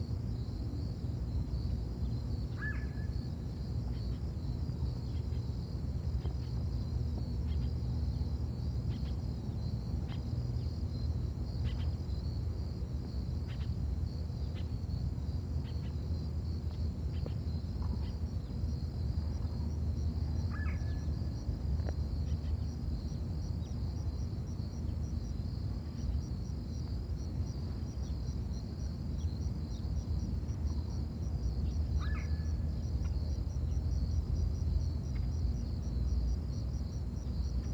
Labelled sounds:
Elegant Quail (Callipepla douglasii)
- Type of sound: call
- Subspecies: douglasii
- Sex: male
- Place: Privanzas Los Mochis Ahome, Sinaloa, Mexico
- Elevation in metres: 10
- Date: 2019-08-26 09:00
- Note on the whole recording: Smarthphone MotoG5 plus y App RecForge ll